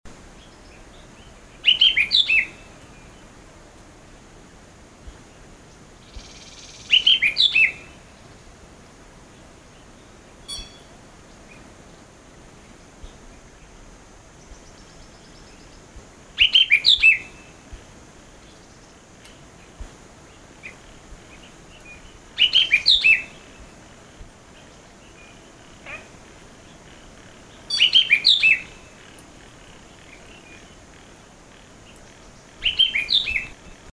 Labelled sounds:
Chestnut Bulbul (Hemixos castanonotus)
- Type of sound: Song
- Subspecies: canipennis
- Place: Pheasant Valley, Wuyuan, Jiangxi Province, China
- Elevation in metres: 120
- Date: 2011-04-27 16:50